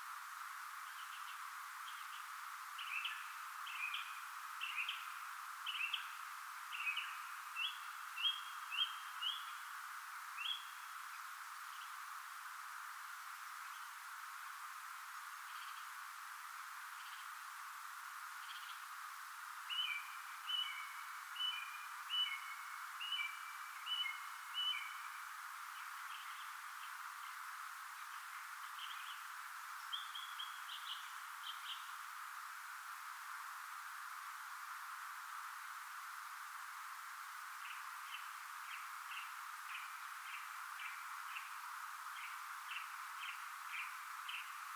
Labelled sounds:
Song Thrush (Turdus philomelos)
- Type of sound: song